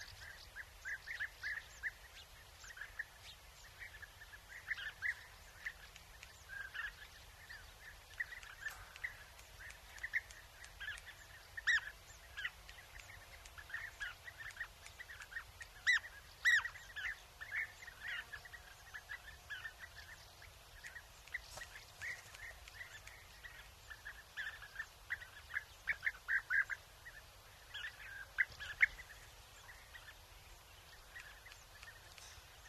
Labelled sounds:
European Bee-eater (Merops apiaster)